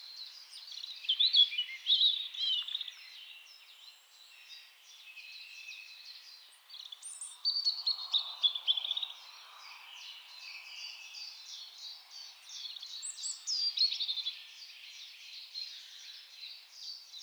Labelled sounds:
European Robin (Erithacus rubecula)
- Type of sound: song